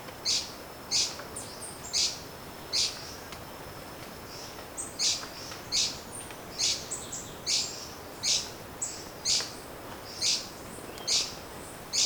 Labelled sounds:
White-whiskered Hermit (Phaethornis yaruqui)
- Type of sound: song